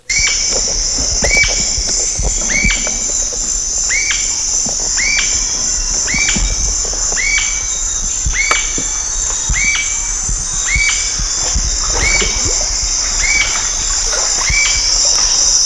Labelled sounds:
White-chinned Jacamar (Galbula tombacea)
- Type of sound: song?
- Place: Sacha Lodge, Rio Napo, Orellana, Ecuador
- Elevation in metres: 250
- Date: 1998-03-03